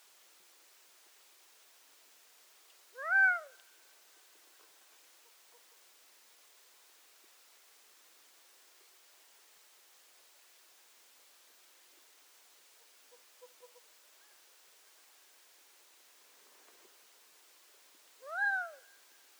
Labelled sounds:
Gambel's Quail (Callipepla gambelii)
- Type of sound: call